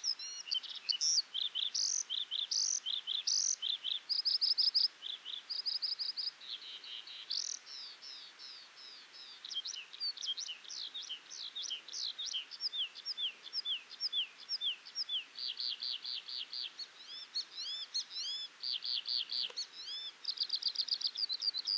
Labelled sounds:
Oriental Skylark (Alauda gulgula)
- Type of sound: song